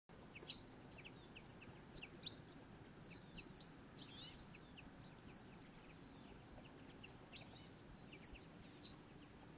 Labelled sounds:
Black Redstart (Phoenicurus ochruros)
- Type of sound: call
- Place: Oder-Spree (near Storkow (Mark)), Brandenburg, Germany
- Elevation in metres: 40
- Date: 2018-10-13 07:44